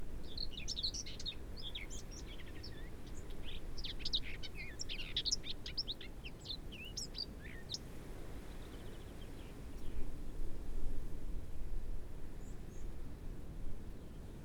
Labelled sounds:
Common Whitethroat (Curruca communis)
- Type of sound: song
- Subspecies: communis
- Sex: male
- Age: adult
- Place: Ryedale District (near West Lutton), North Yorkshire, England, United Kingdom
- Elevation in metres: 90
- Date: 2021-05-05 07:01
- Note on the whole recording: Whitethroat song ... dpa 4060 in parabolic to MixPre3 ... not edited ... background noise